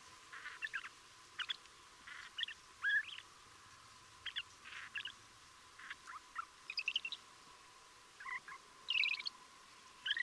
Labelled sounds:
Great Grey Shrike (Lanius excubitor)
- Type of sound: song